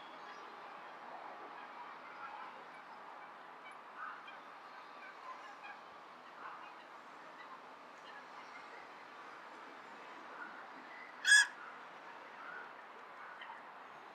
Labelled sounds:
Common Gull (Larus canus)
- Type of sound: call